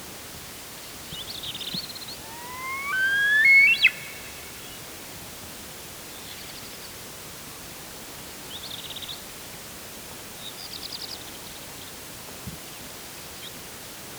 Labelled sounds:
Caspian Snowcock (Tetraogallus caspius)
- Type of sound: song
- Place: Pınarbaşı Köyü, Çamardı, Niğde, Turkey
- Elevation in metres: 3200
- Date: 2023-05-09 06:00